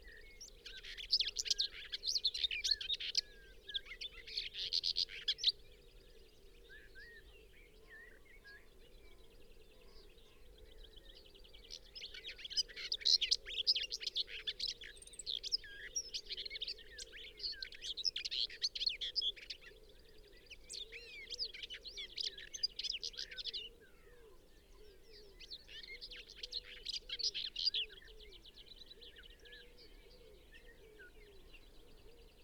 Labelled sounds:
Common Whitethroat (Curruca communis)